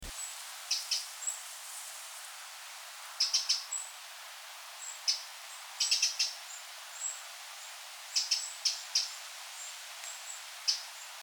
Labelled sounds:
Eurasian Wren (Troglodytes troglodytes)
- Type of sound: alarm call
- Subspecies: zetlandicus
- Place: Shetland, United Kingdom
- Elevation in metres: 10
- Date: 2009-06-22